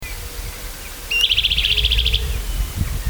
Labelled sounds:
Bran-colored Flycatcher (Myiophobus fasciatus)
- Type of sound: call, song
- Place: Mamore, Departamento del Beni, Bolivia
- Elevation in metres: 150
- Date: 2018-08-06 08:10